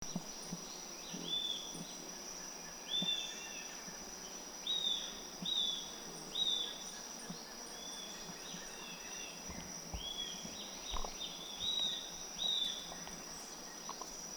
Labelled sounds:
Grey-crowned Flatbill (Tolmomyias poliocephalus)
- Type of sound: song
- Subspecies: sclateri
- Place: Sucupira - Santa Cruz Cabrália, Bahia, Brazil
- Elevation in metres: 80
- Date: 2013-10-18 07:00
- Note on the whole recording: FCF01090 - Fonoteca Casa da Floresta